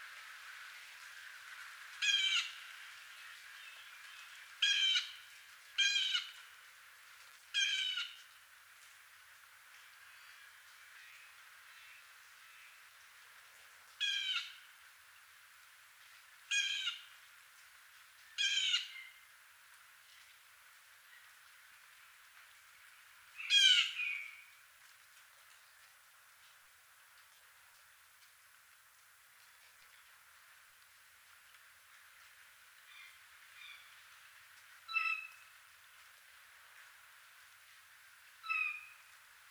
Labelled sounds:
Blue Jay (Cyanocitta cristata)
- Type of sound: call